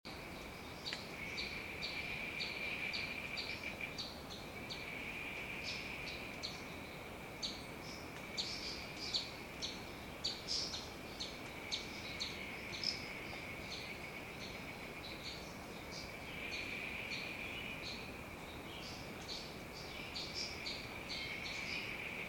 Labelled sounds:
Common Bush Tanager (Chlorospingus flavopectus)